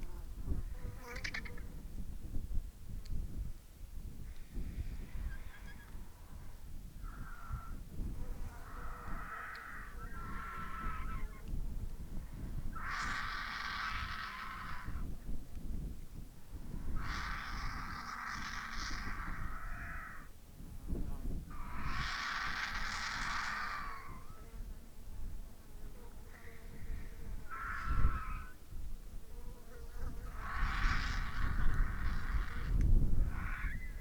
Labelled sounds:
Griffon Vulture (Gyps fulvus)
- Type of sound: call